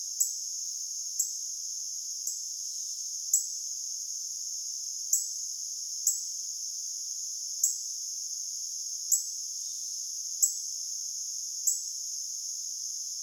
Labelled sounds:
Grey Catbird (Dumetella carolinensis)
- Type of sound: begging call
- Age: juvenile
- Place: Hawk Rise Sanctuary (near Linden), Union County, New Jersey, United States
- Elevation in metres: 0
- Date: 2021-08-17 07:30